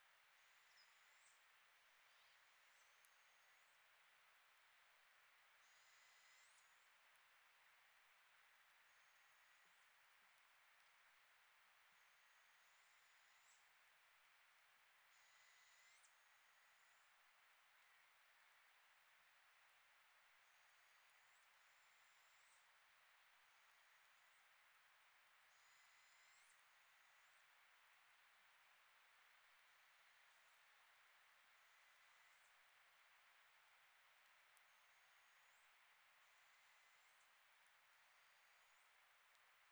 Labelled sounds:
Northern Hawk-Owl (Surnia ulula)